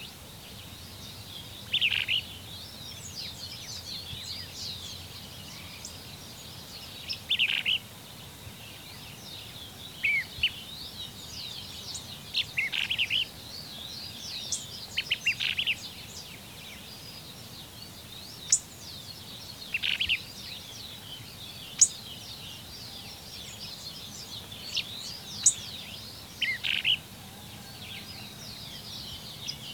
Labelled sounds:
Small-billed Elaenia (Elaenia parvirostris)
- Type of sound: dawn song